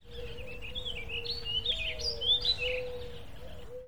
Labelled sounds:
Warbling Vireo (Vireo gilvus)
- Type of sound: song
- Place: Hasty CG in John Martin SP, Bent County, Colorado, United States
- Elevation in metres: 1100
- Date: 2016-05-05 07:45
- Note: In a tall cottonwood tree singing